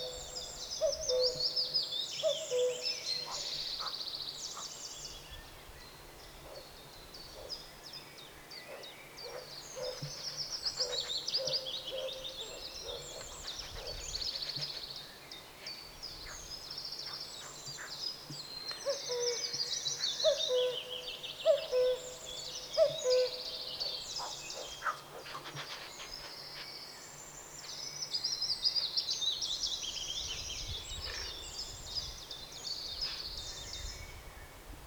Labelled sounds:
Common Cuckoo (Cuculus canorus)